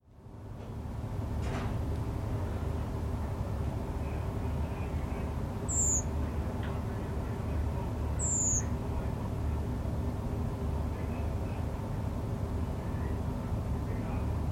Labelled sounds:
Redwing (Turdus iliacus)
- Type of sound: call
- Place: Heligoland, Germany
- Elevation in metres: 20
- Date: 2010-04-20 00:00